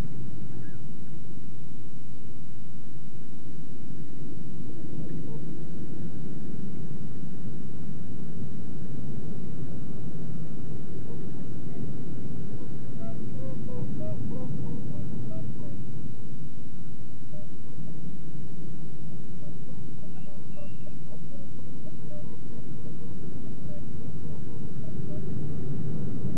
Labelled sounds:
Water Rail (Rallus aquaticus)
- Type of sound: nocturnal flight call